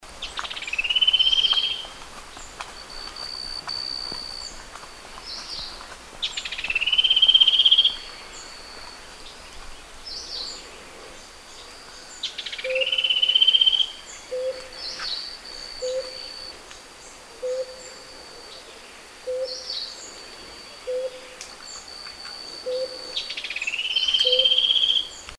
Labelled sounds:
Trilling Gnatwren (Ramphocaenus melanurus)
- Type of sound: song
- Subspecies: rufiventris
- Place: Guatemala Tikal National Park, old airstrip, Peten, Guatemala
- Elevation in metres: 240
- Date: 2013-03-11 08:00